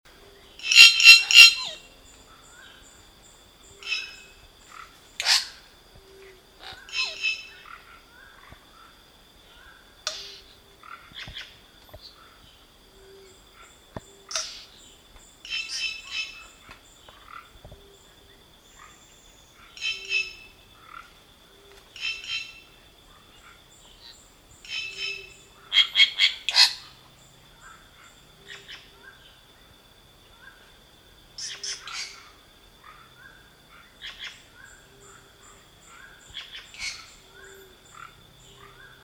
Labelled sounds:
Inca Jay (Cyanocorax yncas)
- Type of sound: call
- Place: RNA Reinita Cielo Azul, Colombia
- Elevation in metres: 1800
- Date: 2014-02-25